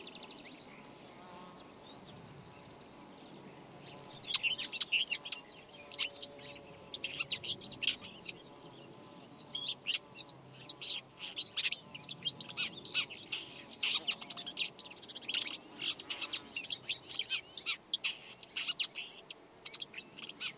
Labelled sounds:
Red-backed Shrike (Lanius collurio)